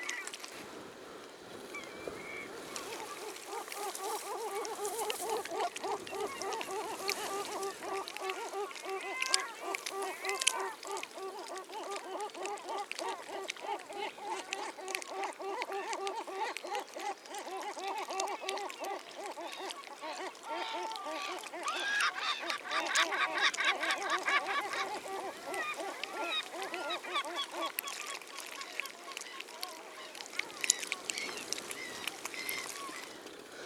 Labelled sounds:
Lesser Black-backed Gull (Larus fuscus)